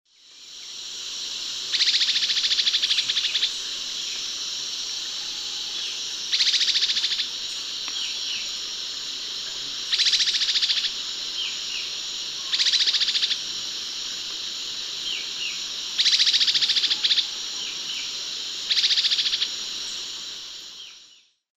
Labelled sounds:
Spot-winged Antbird (Myrmelastes leucostigma)
- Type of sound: alarm call
- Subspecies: subplumbeus
- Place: Napo: Río Hollín 17 road km NE Archidona, Ecuador
- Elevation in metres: 750